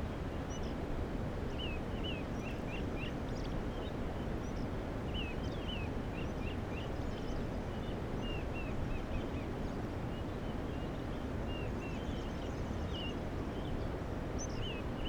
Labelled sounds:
Great Thrush (Turdus fuscater)
- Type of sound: song